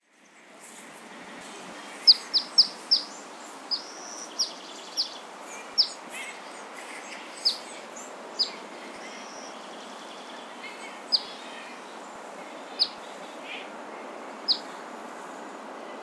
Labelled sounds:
Black Phoebe (Sayornis nigricans)
- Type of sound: call
- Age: adult
- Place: Cuesta Canyon Park (near San Luis Obispo), San Luis Obispo County, California, United States
- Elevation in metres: 90
- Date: 2022-02-15 15:25
- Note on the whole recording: (Röde Video Mic ME, iPhone 7, Voice Record Pro, 96 kHz, 24 bit rate)